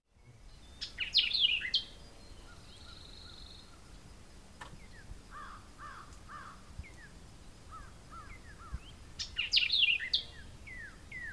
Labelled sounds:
White-eyed Vireo (Vireo griseus)
- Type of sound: song
- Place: Pouratis Pond, Everglades National Park, Miami-Dade Co., Florida, United States
- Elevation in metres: 0
- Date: 2016-04-28 07:31
- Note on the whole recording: Singing from oak bush inside a pine flatwoods